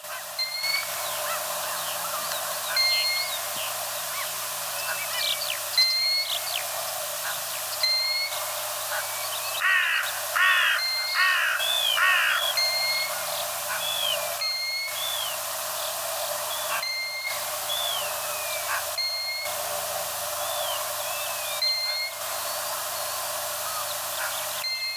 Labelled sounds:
Eurasian Skylark (Alauda arvensis)
- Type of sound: song
- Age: adult
- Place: Grøtneskjosen, Tisnes, Tromsø, Troms og Finnmark, Norway
- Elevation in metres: 0
- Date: 2021-05-10 21:30
- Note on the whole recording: Mixpre3 II Telinga